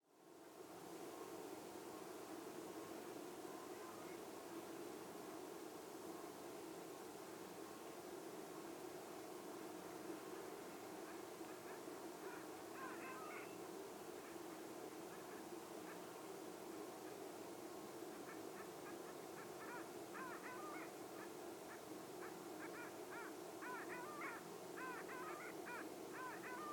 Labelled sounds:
Long-tailed Duck (Clangula hyemalis)
- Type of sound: nocturnal flight call
- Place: Kabeltromlebakken, Grenen, Skagen, Fredrikshavn Kommune, Denmark
- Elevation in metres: 0
- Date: 2020-11-27 21:54
- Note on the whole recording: Recorded with Olympus LS-P4 and Primo EM-172 microphones Filters used : High-pass filter 1000 Hz -12dB, Fade in, Fade out, Amplify +15dB